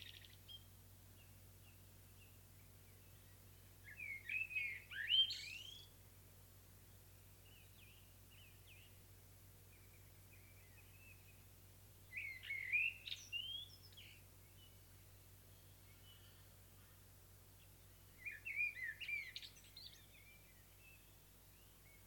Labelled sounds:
Common Blackbird (Turdus merula)
- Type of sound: dawn song